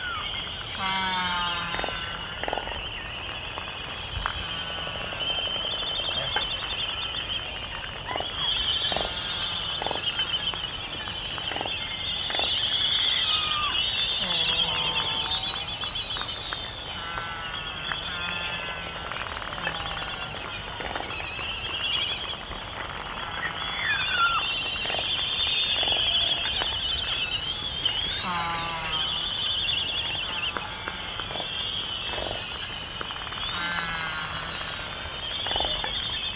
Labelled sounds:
Laysan Albatross (Phoebastria immutabilis)
- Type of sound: call
- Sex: female, male
- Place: Sand Island, Midway Atoll, United States
- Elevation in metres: 10
- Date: 1997-12-23 17:55
- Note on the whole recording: Laysan colony soundscape ... unfiltered ... open mic ... one point stereo ... the volume just went up ... various opinions why the birds all started performing so loudly ... they weren't saying